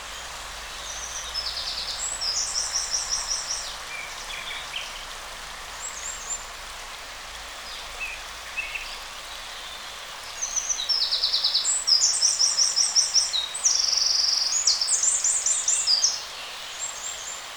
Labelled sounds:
Eurasian Wren (Troglodytes troglodytes)
- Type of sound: song
- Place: Campomaggiore, Provincia di Potenza, Basilicata, Italy
- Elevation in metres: 400
- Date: 2016-06-07 08:30